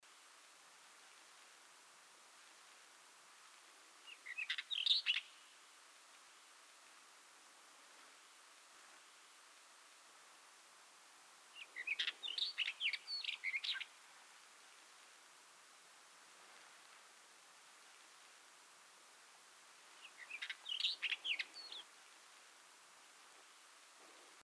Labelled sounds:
Black Wheatear (Oenanthe leucura)
- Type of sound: song
- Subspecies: riggenbachi
- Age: adult
- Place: Imiter, Ouarzazate Province, Drâa-Tafilalet, Morocco
- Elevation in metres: 1400
- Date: 2022-12-07 12:35